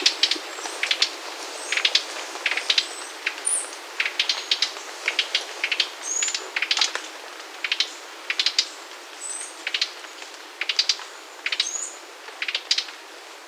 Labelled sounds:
Grey-breasted Wood Wren (Henicorhina leucophrys)
- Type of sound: call
- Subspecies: leucophrys
- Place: Cabañas San Isidro, Cosanga, Quijos, Napo, Ecuador
- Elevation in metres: 2100
- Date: 2002-11-17 00:00